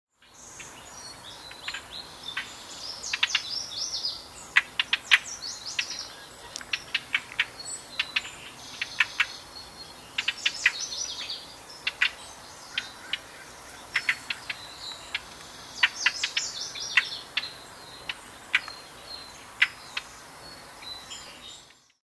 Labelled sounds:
Yellow-breasted Chat (Icteria virens)
- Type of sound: call
- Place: Bird and Butterfly Garden, Tijuana River Valley Regional Park, San Diego Co, California, United States
- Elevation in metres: 10
- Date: 2022-08-13 06:53